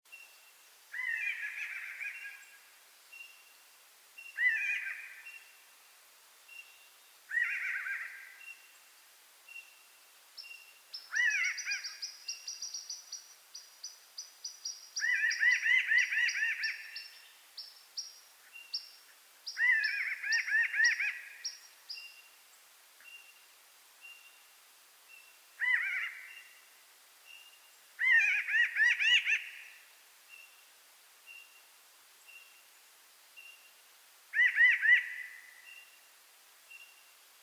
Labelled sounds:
Pinyon Jay (Gymnorhinus cyanocephalus)
- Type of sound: call
- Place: Observatorio area, Sierra San Pedro Martir, Baja California, Mexico
- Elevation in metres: 2500
- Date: 2012-08-17 16:03
- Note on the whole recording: calls of a single bird